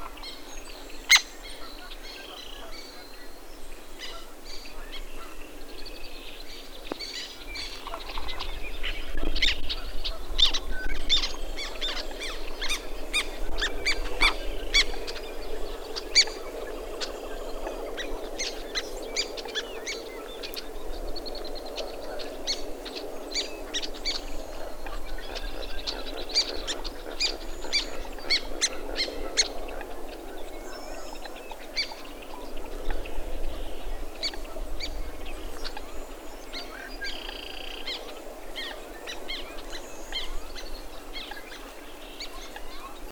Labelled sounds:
Black Tern (Chlidonias niger)
- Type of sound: call